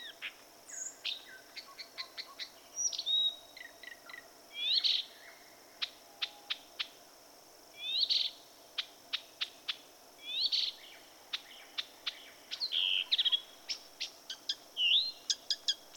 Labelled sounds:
Blyth's Reed Warbler (Acrocephalus dumetorum)